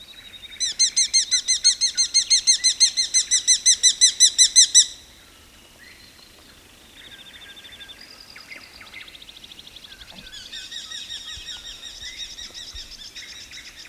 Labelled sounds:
Eurasian Hobby (Falco subbuteo)
- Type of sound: song
- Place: Trögden, Uppsala län, Sweden
- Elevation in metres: 10
- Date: 2021-06-02 00:06
- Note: In the middle of the night, quite surprising. Not pitch black, but still. Bird in flight (the sound moved across the skies, the bird itself was unseen)